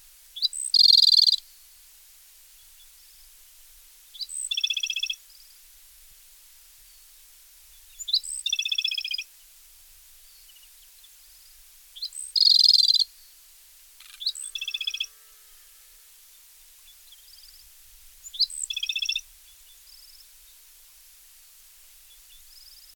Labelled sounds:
Black-throated Sparrow (Amphispiza bilineata)
- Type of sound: song